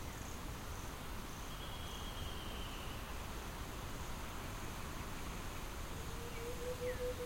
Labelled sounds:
Rufous-backed Antvireo (Dysithamnus xanthopterus)
- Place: Parque do Zizo, Sao Paulo State, Brazil
- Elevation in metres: 700
- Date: 2005-11-27 07:10
- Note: ID by Dante Buzzetti. Single call excerpt from XC624492, which features this call more times, but always in background with other louder sounds in the foreground